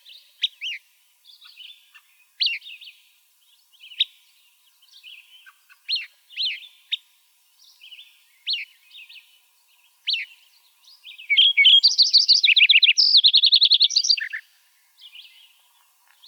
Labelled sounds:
Lincoln's Sparrow (Melospiza lincolnii)
- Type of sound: song